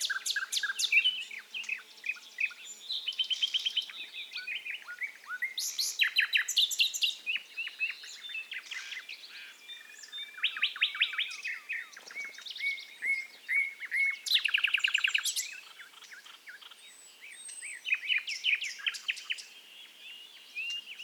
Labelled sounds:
Common Nightingale (Luscinia megarhynchos)
- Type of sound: song